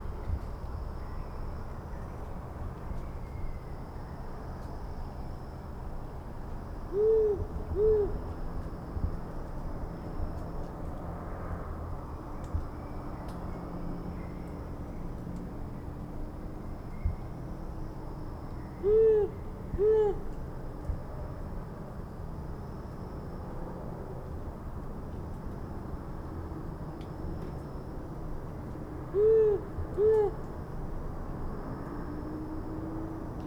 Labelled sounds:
Powerful Owl (Ninox strenua)
- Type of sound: call
- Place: Ashgrove, Brisbane City, Queensland, Australia
- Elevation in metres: 10
- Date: 2023-06-14 04:00